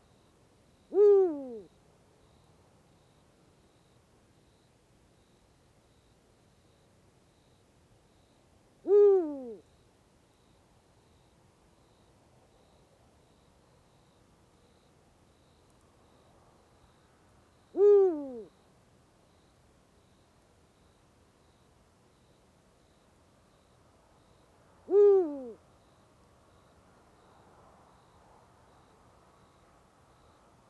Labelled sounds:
Eurasian Eagle-Owl (Bubo bubo)
- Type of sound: song